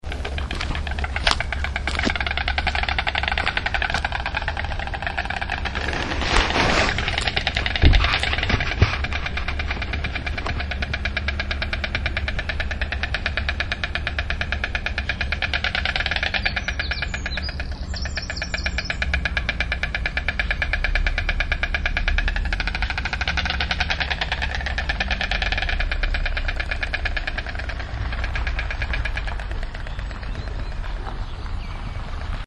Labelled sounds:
White Stork (Ciconia ciconia)
- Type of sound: bill clapping
- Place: Saint-Fromond, Manche, Lower Normandy, France
- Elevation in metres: 0
- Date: 2014-03-11 17:00
- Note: Birds were in sight on top the castle in the nest